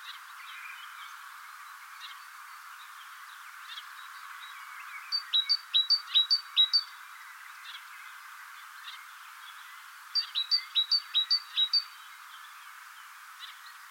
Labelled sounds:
Great Tit (Parus major)
- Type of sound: song